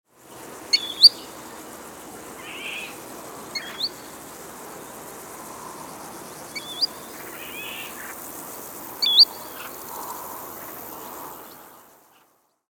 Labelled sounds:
Green Sandpiper (Tringa ochropus)
- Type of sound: call, flight call
- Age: adult
- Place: Gmina Baranów (near Baranów), powiat grodziski, Mazowieckie, Poland
- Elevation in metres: 90
- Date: 2021-07-25 12:00